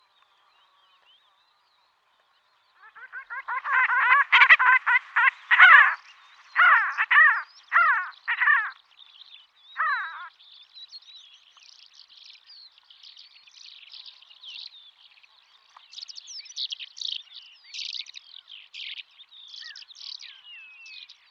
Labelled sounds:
Pin-tailed Sandgrouse (Pterocles alchata)
- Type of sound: alarm call, flight call
- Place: Campo de Belchite (near Codo), Zaragoza, Aragon, Spain
- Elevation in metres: 260
- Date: 2022-05-18 06:00